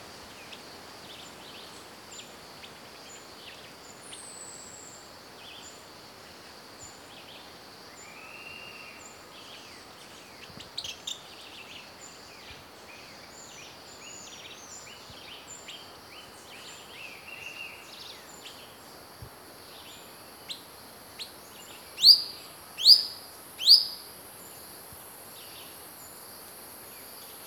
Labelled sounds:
Yellow-olive Flatbill (Tolmomyias sulphurescens)
- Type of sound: song